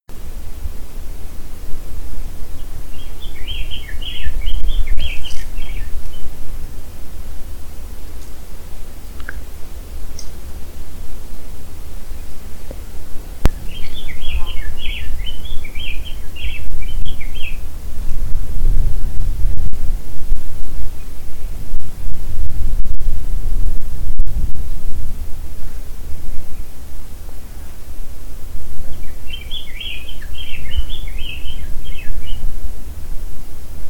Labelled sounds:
Diademed Tanager (Stephanophorus diadematus)
- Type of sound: song
- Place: Serra da Bocaina, São José do Barreiro, São Paulo, Brazil
- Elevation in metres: 1300
- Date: 2021-09-24 12:31